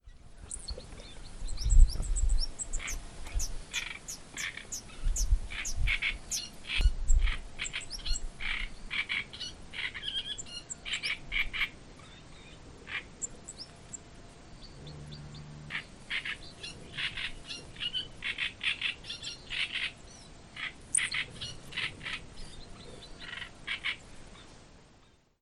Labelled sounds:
Great Reed Warbler (Acrocephalus arundinaceus)
- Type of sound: song
- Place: Kolwezi, Katanga, Congo (Democratic Republic)
- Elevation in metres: 1400
- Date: 2018-01-04 09:00
- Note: brushy habitat, bird seen in the brush about 5 feet above ground